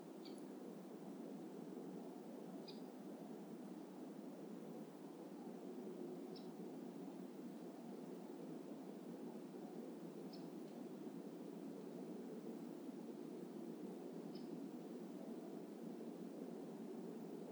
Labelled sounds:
Great Spotted Woodpecker (Dendrocopos major)
- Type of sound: alarm call
- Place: Bobingen / Schwettinger -in Bayern, Germany
- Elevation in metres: 516
- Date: 2018-11-19